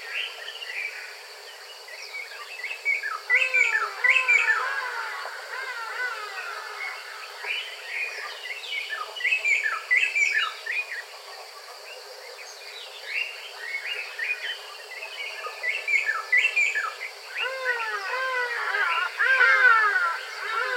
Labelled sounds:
White-browed Robin-Chat (Cossypha heuglini)
- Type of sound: call